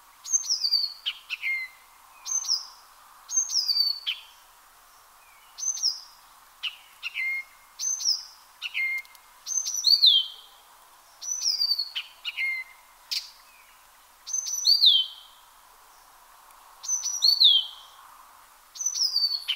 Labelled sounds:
Blyth's Reed Warbler (Acrocephalus dumetorum)